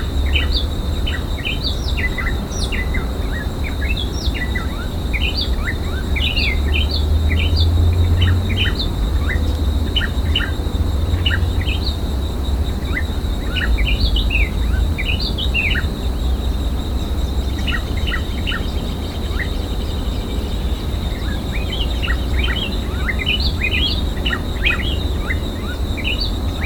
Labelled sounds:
Long-billed Wren (Cantorchilus longirostris)